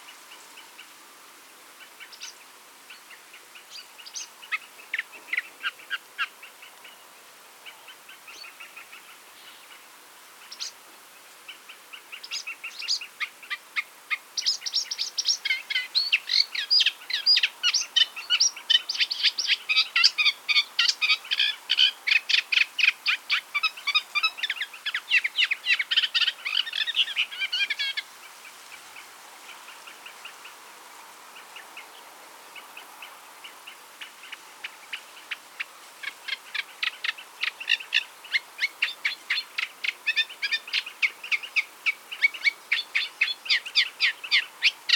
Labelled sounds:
Eurasian Reed Warbler (Acrocephalus scirpaceus)
- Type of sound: song